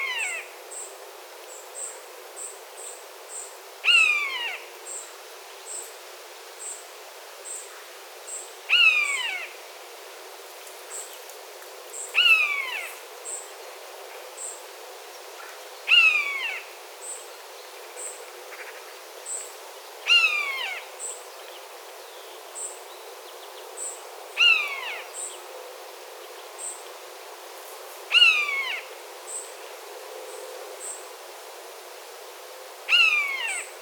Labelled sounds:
Common Buzzard (Buteo buteo)